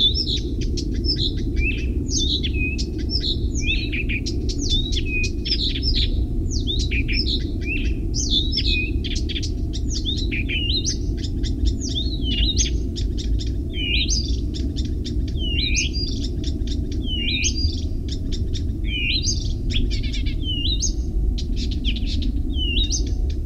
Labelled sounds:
Blyth's Reed Warbler (Acrocephalus dumetorum)